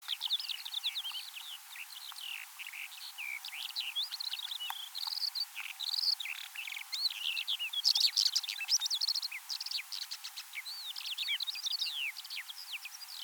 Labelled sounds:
Calandra Lark (Melanocorypha calandra)
- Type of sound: song
- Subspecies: psammochroa
- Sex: male
- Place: Aral District, Kyzylorda Province, Kazakhstan
- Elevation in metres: 100
- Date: 2014-04-29 06:00